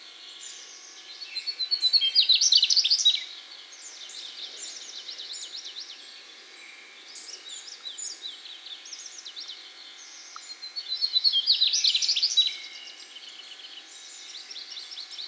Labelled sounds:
Mugimaki Flycatcher (Ficedula mugimaki)
- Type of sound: song
- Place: Murino, Slyudyansky District, Irkutskaya oblast', Russian Federation
- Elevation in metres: 460
- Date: 2019-06-19 14:00